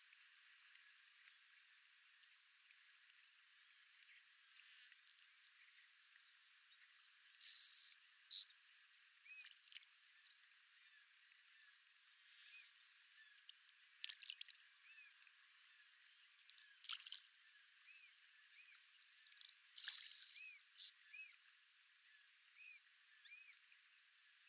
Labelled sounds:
Savannah Sparrow (Passerculus sandwichensis)
- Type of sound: song